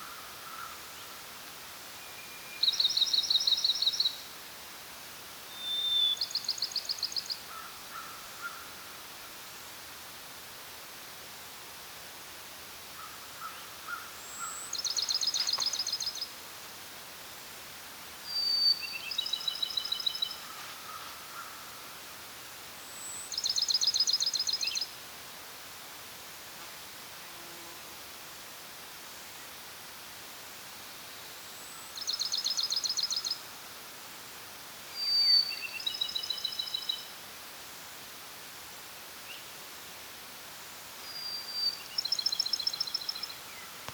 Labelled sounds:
Bachman's Sparrow (Peucaea aestivalis)
- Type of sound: song